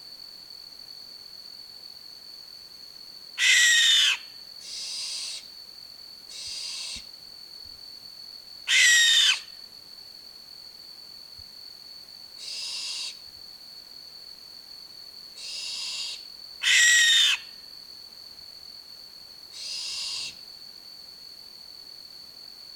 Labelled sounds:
Eastern Barn Owl (Tyto javanica)